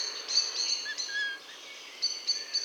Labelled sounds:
Eurasian Pygmy Owl (Glaucidium passerinum)
- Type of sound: alarm call, call
- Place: Les Piards, Jura, Bourgogne-Franche-Comté, France
- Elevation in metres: 950
- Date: 2021-03-24 19:00